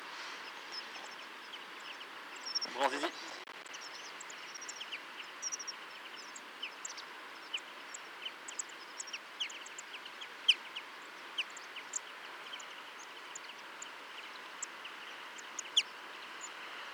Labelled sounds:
Cirl Bunting (Emberiza cirlus)
- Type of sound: flight call
- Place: Lège-Cap-Ferret, Gironde, Nouvelle-Aquitaine, France
- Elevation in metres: 10
- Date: 2018-10-17 08:30